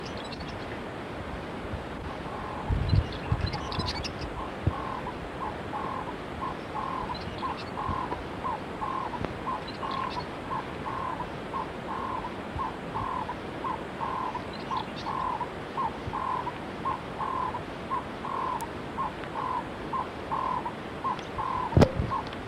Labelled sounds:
Gurney's Sugarbird (Promerops gurneyi)
- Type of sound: song
- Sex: male, uncertain
- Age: adult
- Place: Paardeplaats, Lydenburg, Mpumalanga, South Africa
- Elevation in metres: 1900
- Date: 1988-10-08 09:30